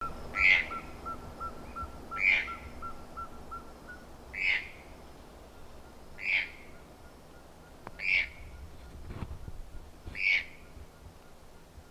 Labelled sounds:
Channel-billed Toucan (Ramphastos vitellinus)
- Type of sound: song
- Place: Domingos Martins, Espírito Santo, Brazil
- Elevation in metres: 300
- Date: 2017-09-11 17:00